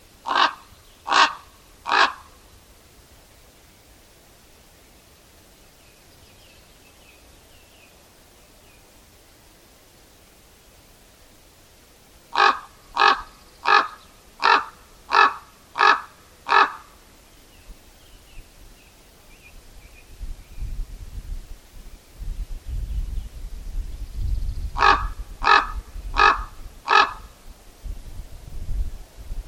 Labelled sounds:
Northern Raven (Corvus corax)
- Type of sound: call